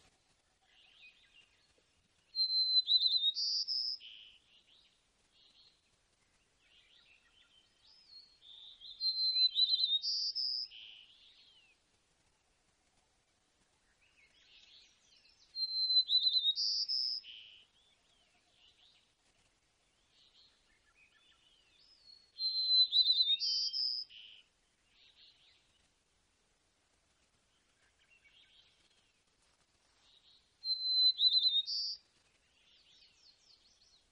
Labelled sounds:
White-crowned Sparrow (Zonotrichia leucophrys)
- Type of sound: song